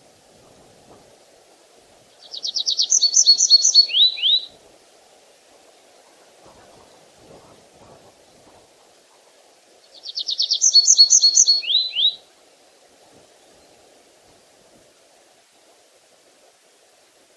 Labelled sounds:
Tree Pipit (Anthus trivialis)
- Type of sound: song